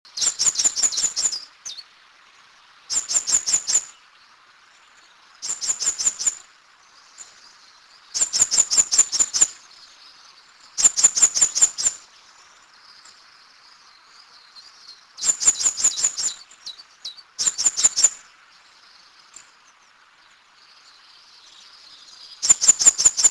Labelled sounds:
Great Tit (Parus major)
- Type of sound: call
- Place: St.Ives, Bingley, West Yorkshire, UK, United Kingdom
- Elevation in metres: 185
- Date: 2008-04-26